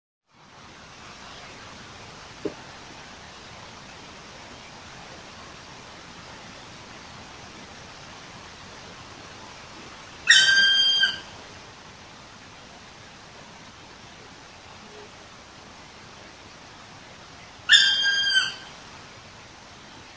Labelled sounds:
Black Woodpecker (Dryocopus martius)
- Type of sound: call
- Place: Lippitte, Strelcha, Pazardzhik Province, Bulgaria
- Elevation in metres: 480
- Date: 2015-09-16 19:03